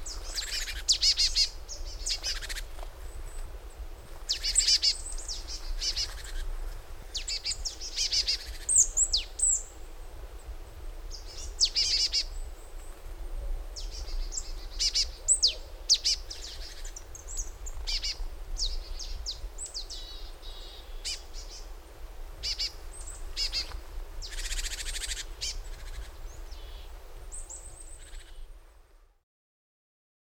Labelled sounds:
Marsh Tit (Poecile palustris)
- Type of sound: call